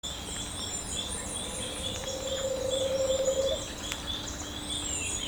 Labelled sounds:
Scaled Antpitta (Grallaria guatimalensis)
- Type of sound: song
- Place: Ecoparque los Alcazares, Manizales, Caldas, Colombia
- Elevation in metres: 2000
- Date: 2017-11-14 10:00